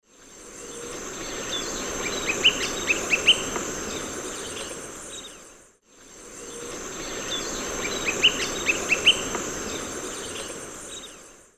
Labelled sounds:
Sooty-headed Tyrannulet (Phyllomyias griseiceps)
- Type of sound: call
- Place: Manabí: Río Ayampe, Ecuador
- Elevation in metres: 50